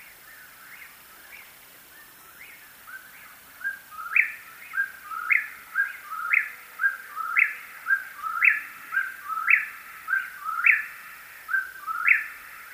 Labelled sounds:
Eastern Whip-poor-will (Antrostomus vociferus)